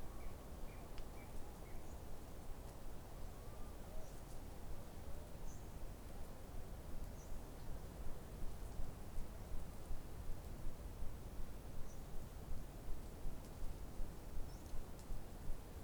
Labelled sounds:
Chatham Snipe (Coenocorypha pusilla)